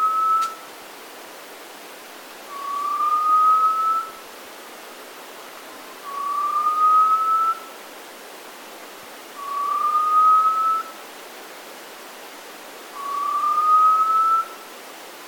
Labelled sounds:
Chestnut-breasted Partridge (Arborophila mandellii)
- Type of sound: song